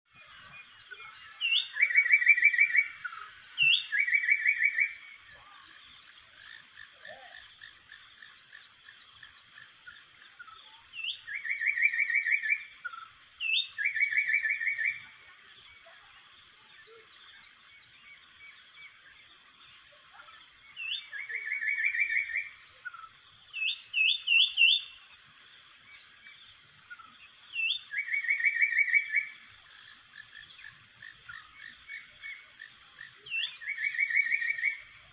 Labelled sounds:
Rüppell's Robin-Chat (Cossypha semirufa)
- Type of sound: imitation
- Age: adult
- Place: Mandegee farm, oloitoktok, Kenya
- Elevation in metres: 1500
- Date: 2020-10-27 18:08